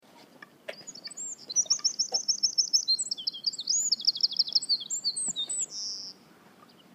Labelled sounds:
Eurasian Wren (Troglodytes troglodytes)
- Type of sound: song
- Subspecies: fridariensis
- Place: Fair Isle, Shetland Islands, United Kingdom
- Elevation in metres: 4
- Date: 2016-05-23 12:00